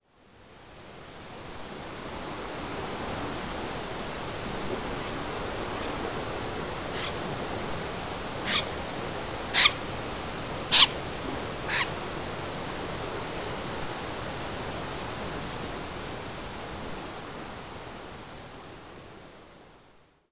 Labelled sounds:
Common Snipe (Gallinago gallinago)
- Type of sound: nocturnal flight call
- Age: adult
- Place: Rùm, Highland Council, Scotland, United Kingdom
- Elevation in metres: 10
- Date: 2024-01-09 23:35